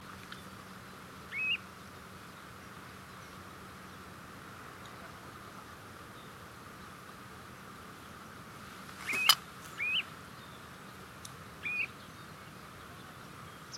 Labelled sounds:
Common Ringed Plover (Charadrius hiaticula)
- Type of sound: call
- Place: La Faute-sur-Mer, Vendée, Pays de la Loire, France
- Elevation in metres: 0
- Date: 2020-09-16 11:00